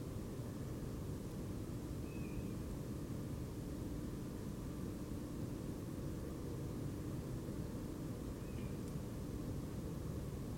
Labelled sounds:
European Golden Plover (Pluvialis apricaria)
- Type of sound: flight call, nocturnal flight call
- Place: Amersfoort, Graaf Janlaan, Utrecht, Netherlands
- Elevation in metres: 10
- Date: 2019-08-24 02:41